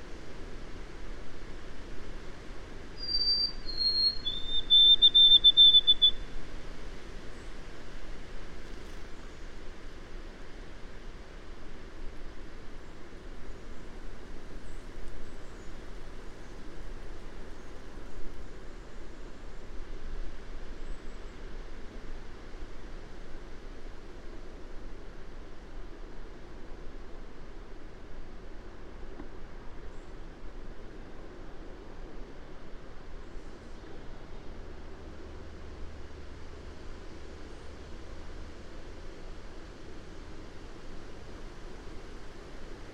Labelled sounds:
White-throated Sparrow (Zonotrichia albicollis)
- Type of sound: song